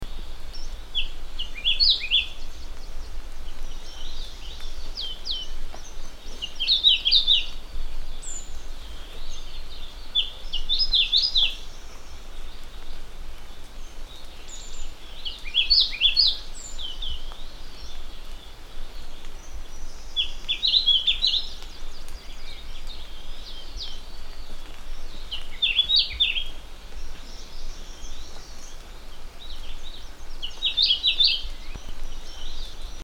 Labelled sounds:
Bianchi's Warbler (Phylloscopus valentini)
- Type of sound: song
- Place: Labahe National Nature Reserve, China
- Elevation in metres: 2800
- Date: 2012-04-06 10:30